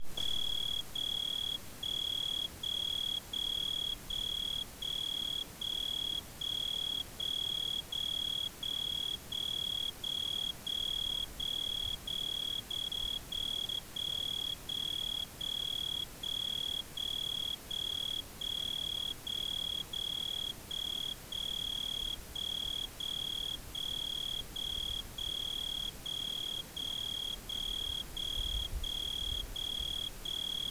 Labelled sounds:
Tree Cricket (Oecanthus pellucens)
- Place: Tanoeiro, Castro Marim, Faro, Portugal
- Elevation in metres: 80
- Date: 2020-08-29 20:57